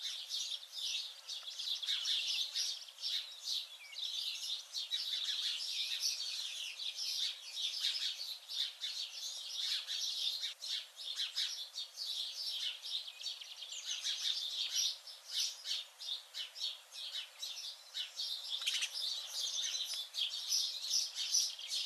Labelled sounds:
House Sparrow (Passer domesticus)